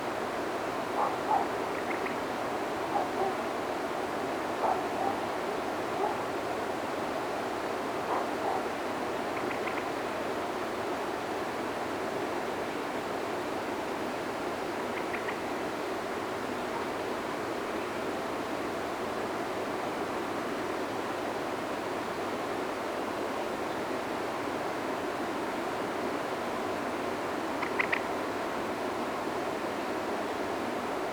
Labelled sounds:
Common Moorhen (Gallinula chloropus)
- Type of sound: nocturnal flight call
- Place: Montmorillon, Vienne, Nouvelle-Aquitaine, France
- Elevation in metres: 100
- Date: 2021-04-05 05:28